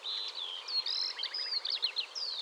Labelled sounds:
Eurasian Whimbrel (Numenius phaeopus)
- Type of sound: flight call
- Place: Davron, Yvelines, Île-de-France, France
- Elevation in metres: 110
- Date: 2020-04-16 07:00